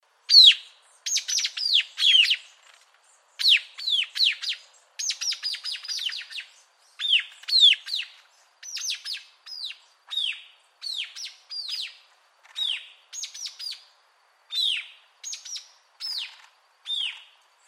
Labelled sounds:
White-capped Tanager (Sericossypha albocristata)
- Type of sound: call
- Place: San Martin: Abra Patricia, Peru
- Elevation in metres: 1800
- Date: 2015-06-23 14:00